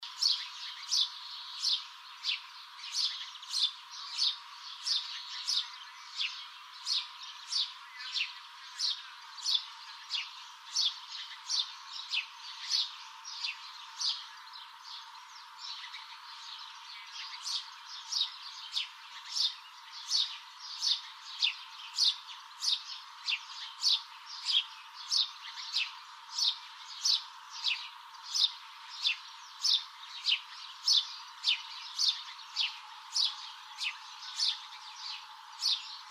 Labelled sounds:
House Sparrow (Passer domesticus)
- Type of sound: song
- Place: parque del alamillo, sevilla, andalucía, Spain
- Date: 2015-04-10
- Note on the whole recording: Urban park with natural vegetation and two lagoons. Un gran parque periurbano con mucha vegetación autóptona y dos lagunas